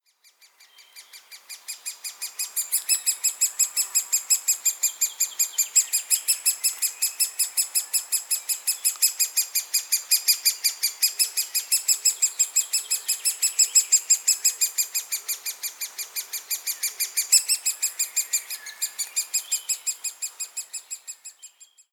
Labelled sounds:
Black Woodpecker (Dryocopus martius)
- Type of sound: call
- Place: Zemplen, Hungary
- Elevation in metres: 280
- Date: 2014-05-23 16:30